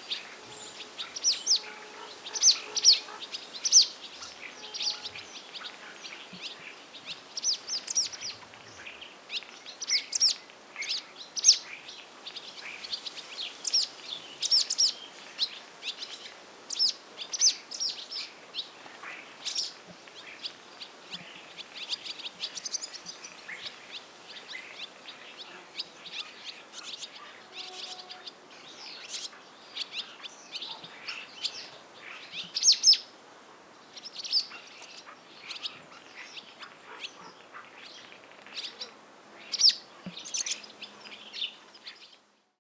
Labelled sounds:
Barn Swallow (Hirundo rustica)
- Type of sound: flight call